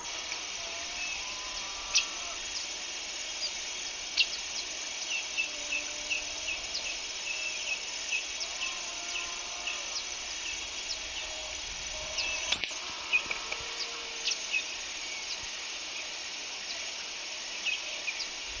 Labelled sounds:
Red Tanager (Piranga flava)
- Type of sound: call, song
- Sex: female, male
- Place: Estancias Cuenca, Felipe Yofre, Mercedes, Corrientes, Argentina
- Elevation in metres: 70
- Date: 1998-05-11 07:00
- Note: Calls and a distant song of a pair of Red Tanagers. The song is from the distant male and starts at 5 secs. Pair found in open Prosopis sp. woodland near a cattle pasture